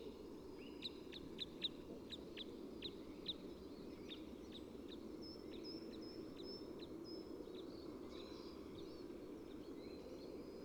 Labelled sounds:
Red Crossbill (Loxia curvirostra)